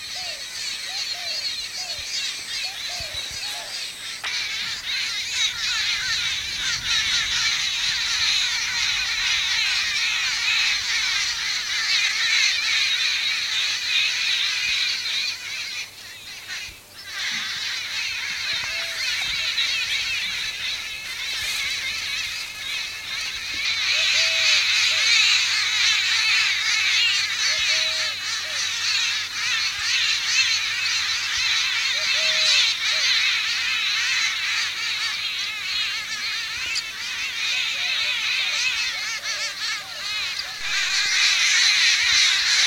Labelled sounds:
Large Grey Babbler (Argya malcolmi)
- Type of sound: call